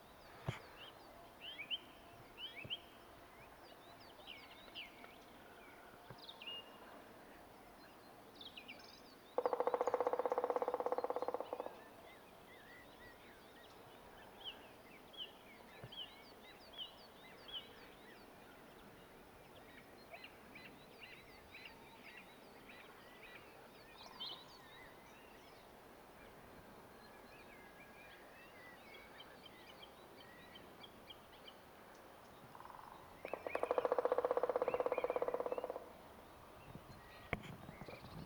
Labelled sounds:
Song Thrush (Turdus philomelos)
- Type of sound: song
- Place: Gmina Wołów (near Lubiąż), wołowski, Województwo dolnośląskie, Poland
- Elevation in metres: 110
- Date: 2020-03-03 08:30